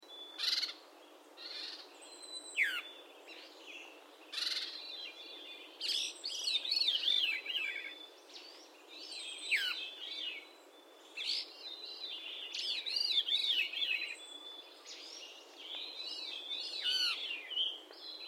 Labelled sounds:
Veery (Catharus fuscescens)
- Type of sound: call, song
- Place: Searsport, ME, United States
- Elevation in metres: 0
- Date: 2010-07-11